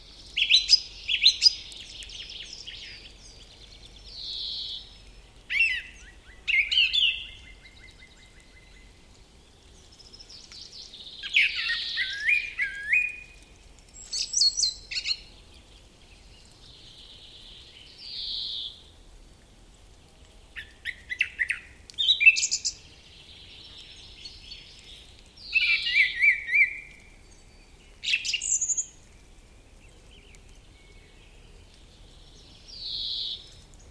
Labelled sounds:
Song Thrush (Turdus philomelos)
- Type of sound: song